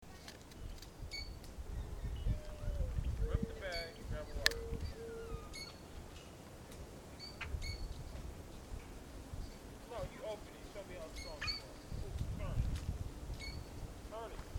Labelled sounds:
Red-winged Blackbird (Agelaius phoeniceus)
- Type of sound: call
- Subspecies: neutralis
- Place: Lake Skinner County Park, Riverside County, California, United States
- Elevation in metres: 440
- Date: 2016-02-19 16:15
- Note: Spliced